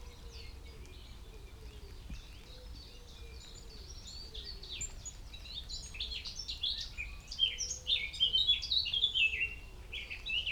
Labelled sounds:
Eurasian Blackcap (Sylvia atricapilla)
- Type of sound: song